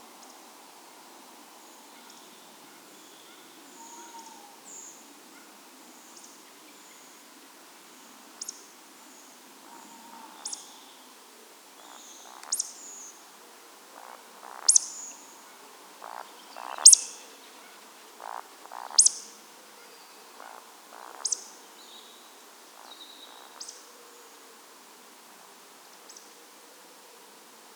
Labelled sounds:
Eurasian Woodcock (Scolopax rusticola)
- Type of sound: flight call, song
- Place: Forêt Domaniale de Rambouillet (near Gambaiseuil), Yvelines, Île-de-France, France
- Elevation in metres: 170
- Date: 2018-03-25 07:00
- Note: Recorded with a fixed mic on the ground